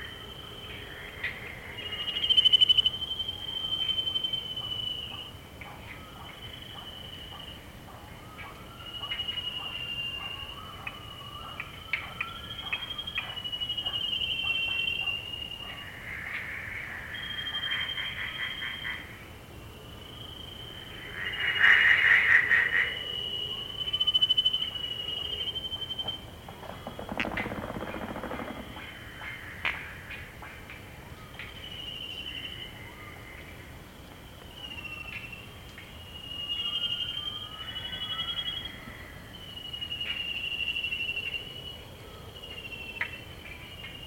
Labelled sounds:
Band-tailed Guan (Penelope argyrotis)
- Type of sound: song